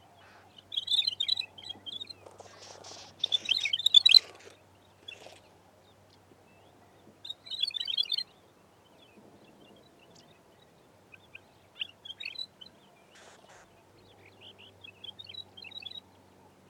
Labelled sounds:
Large-billed Lark (Galerida magnirostris)
- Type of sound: song